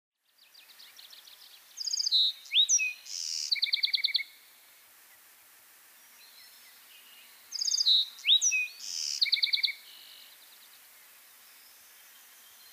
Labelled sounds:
Bewick's Wren (Thryomanes bewickii)
- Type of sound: song
- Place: Laguna Meadows Trail, Big Bend National Park, Brewster Co., Texas, United States
- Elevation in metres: 2000
- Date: 2012-04-07 09:22